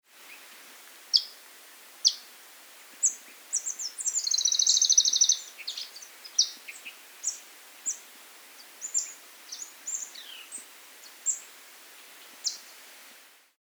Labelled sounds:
Western Miombo Sunbird (Cinnyris gertrudis)
- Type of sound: song
- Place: Kasanka National Park, Zambia
- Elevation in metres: 1200
- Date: 2020-06-22